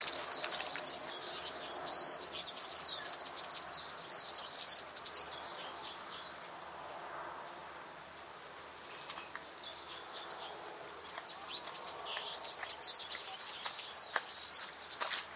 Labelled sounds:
European Serin (Serinus serinus)
- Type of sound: song
- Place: Rheingau-Taunus-Kreis (near Rüdesheim am Rhein), Darmstadt, Hessen, Germany
- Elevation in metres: 120
- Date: 2015-05-24 12:30